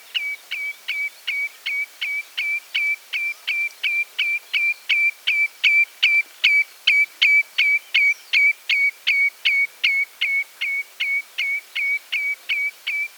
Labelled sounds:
Common Redshank (Tringa totanus)
- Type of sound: alarm call, flight call
- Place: Vorpommern-Greifswald (near Mesekenhagen), Mecklenburg-Vorpommern, Germany
- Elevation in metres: 0
- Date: 2021-06-14 20:10
- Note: bird flew around me in a distance of about 20m to 60m; Tascam DR-100 MKiii + 40cm parabola; wav: 48 kHz 24 bit; 1m05s; mp3: 320 kbps; HP 800Hz 12 dB; 13s